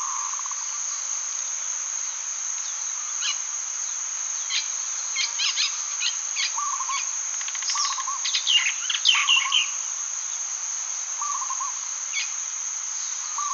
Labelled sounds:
Zebra Dove (Geopelia striata)